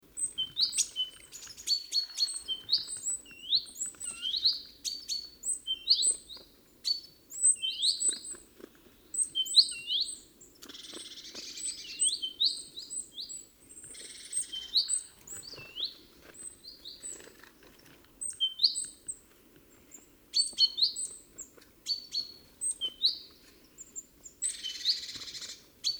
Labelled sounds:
Great Tit (Parus major)
- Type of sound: lekking/play
- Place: Stange, Innlandet, Norway
- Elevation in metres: 150
- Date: 2021-03-08 14:45